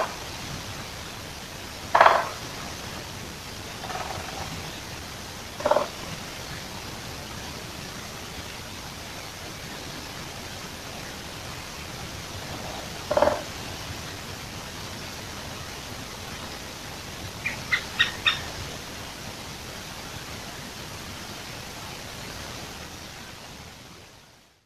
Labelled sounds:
Middle Spotted Woodpecker (Dendrocoptes medius)